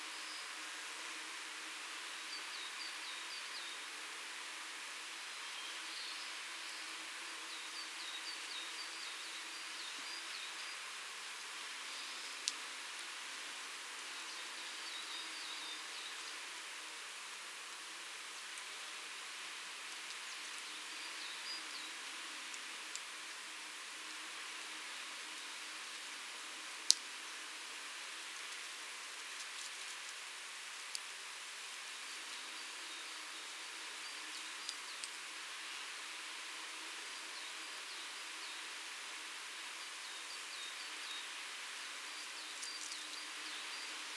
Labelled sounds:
Coal Tit (Periparus ater)
- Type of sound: song
- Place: Baikal Ringing Station, Tankhoy, Irkutsk, Russian Federation
- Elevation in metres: 440
- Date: 2018-05-17 11:51